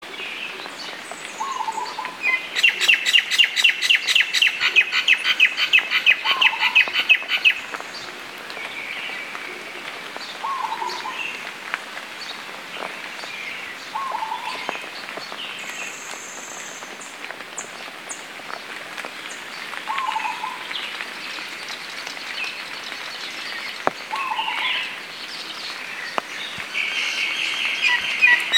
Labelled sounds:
Common Myna (Acridotheres tristis)
- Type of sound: call, song
- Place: Curepipe, Plaines Wilhems, Mauritius
- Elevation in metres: 600
- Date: 2014-11-18 09:30